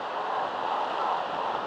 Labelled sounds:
European Shag (Gulosus aristotelis)
- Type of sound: call
- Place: Ouessant, Finistère, Bretagne, France
- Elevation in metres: 30
- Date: 2018-11-01 09:00